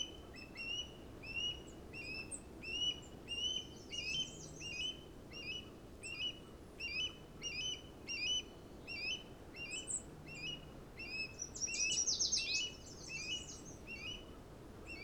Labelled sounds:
Western Osprey (Pandion haliaetus)
- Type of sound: call